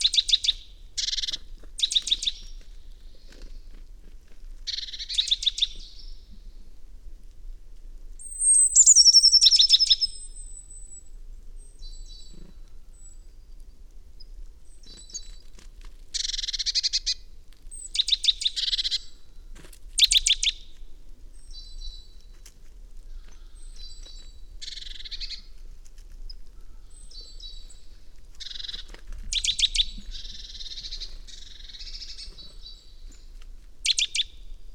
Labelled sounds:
Great Tit (Parus major)
- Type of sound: call